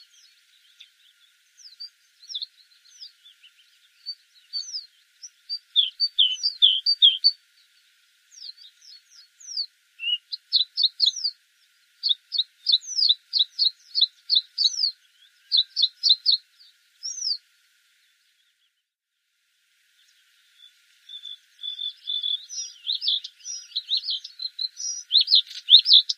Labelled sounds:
Bluethroat (Luscinia svecica)
- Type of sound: song